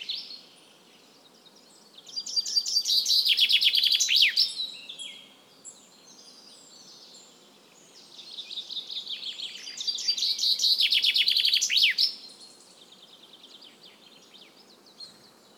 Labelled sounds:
Common Chaffinch (Fringilla coelebs)
- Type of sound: song